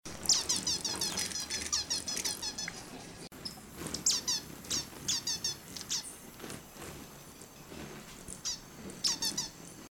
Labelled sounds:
Violet-capped Hummingbird (Goldmania violiceps)
- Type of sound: call
- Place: Altos del Torreón, Altos de Cerro Azul, Panama
- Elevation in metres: 800
- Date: 2011-05-28
- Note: Male at feeder